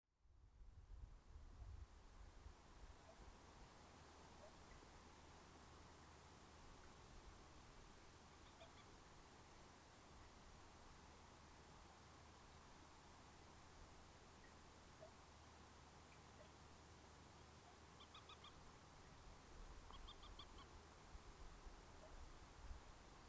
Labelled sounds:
Common Moorhen (Gallinula chloropus)
- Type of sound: nocturnal flight call
- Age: adult
- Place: Rùm, Highland Council, Scotland, United Kingdom
- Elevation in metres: 10
- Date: 2023-04-06 00:10